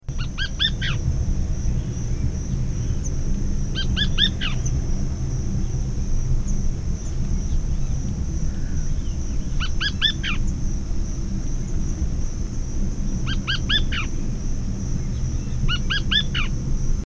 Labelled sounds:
Rufous-breasted Spinetail (Synallaxis erythrothorax)
- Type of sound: song
- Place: Minatitlan, refineria de SAnta Alejandrina, Veracruz, Mexico
- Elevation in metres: 40
- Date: 2013-03-29 08:30
- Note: inside a dense bush like always